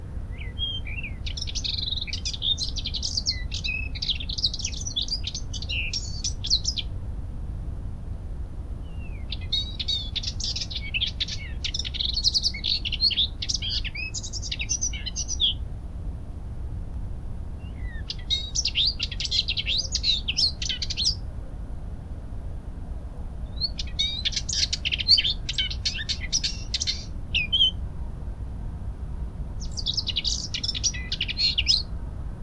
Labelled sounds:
Eastern Subalpine Warbler (Curruca cantillans)
- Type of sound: song
- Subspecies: cantillans
- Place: Rovereto, Provincia di Trento, Trentino-Alto Adige, Italy
- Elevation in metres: 750
- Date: 2018-06-02 09:40